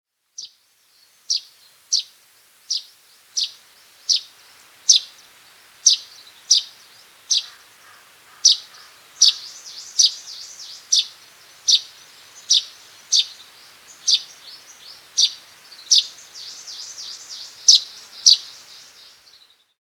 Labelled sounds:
Russet Sparrow (Passer cinnamomeus)
- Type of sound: call
- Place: Kaghan Valley, Pakistan
- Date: 1996-07-07
- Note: coordinates from Google maps